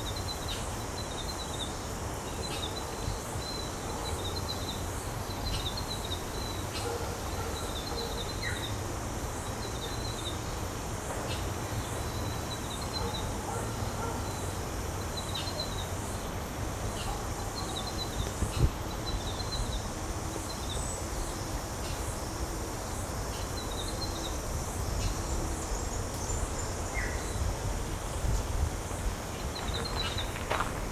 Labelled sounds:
Grey Gerygone (Gerygone igata)
- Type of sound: song